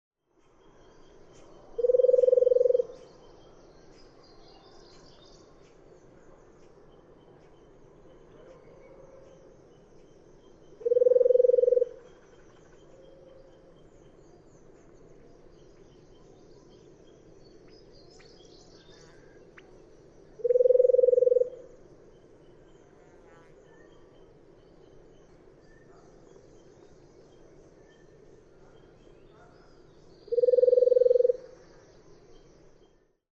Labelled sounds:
Madagascar Hoopoe (Upupa marginata)
- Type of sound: song
- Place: Ifaty spiny forest, Toliara, Madagascar
- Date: 2012-10-17 08:00